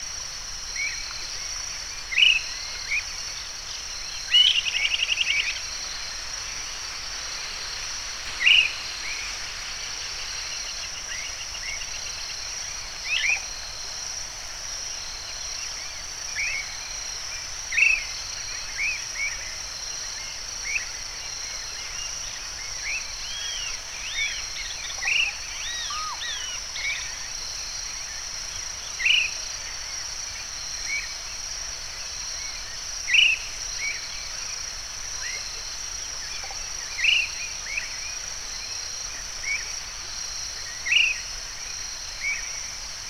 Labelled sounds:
Short-crested Flycatcher (Myiarchus ferox)